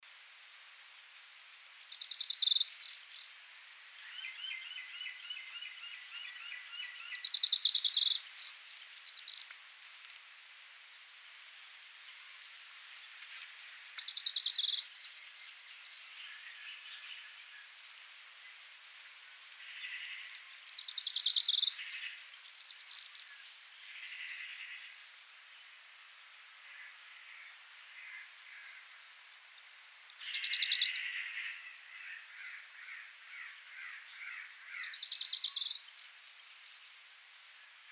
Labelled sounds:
Stripe-throated Jery (Neomixis striatigula)
- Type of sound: song
- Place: Andohahela National Park, Mangatsiaka area, Madagascar
- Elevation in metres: 80
- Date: 2012-11-03